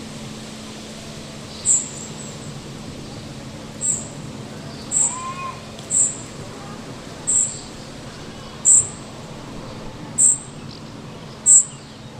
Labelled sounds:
Spotted Flycatcher (Muscicapa striata)
- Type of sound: call